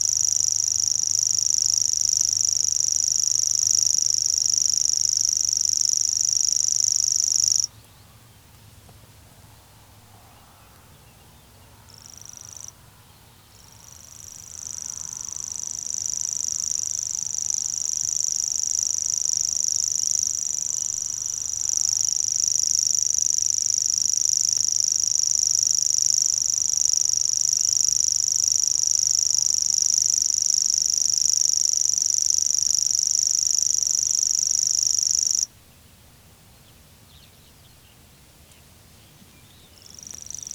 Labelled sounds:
Common Grasshopper Warbler (Locustella naevia)
- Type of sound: song